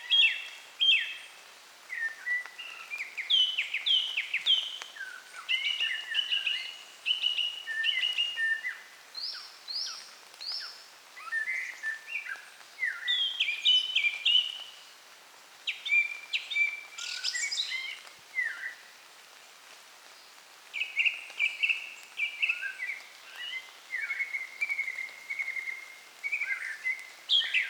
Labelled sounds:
Song Thrush (Turdus philomelos)
- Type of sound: song